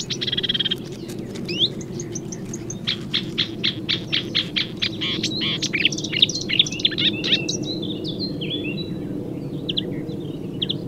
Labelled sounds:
Marsh Warbler (Acrocephalus palustris)
- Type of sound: song